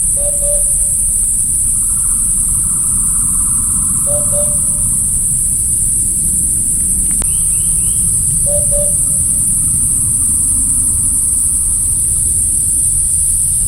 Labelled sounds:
Sunda Cuckoo (Cuculus lepidus)
- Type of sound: song
- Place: Yang Highlands, Gading, Probolinggo, Jawa Timur, Indonesia
- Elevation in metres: 1500
- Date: 1989-07-02 12:52